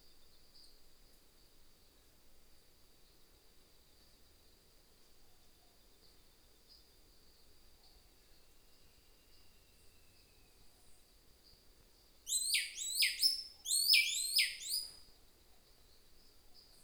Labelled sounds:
Cinnamon-vented Piha (Lipaugus lanioides)
- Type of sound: song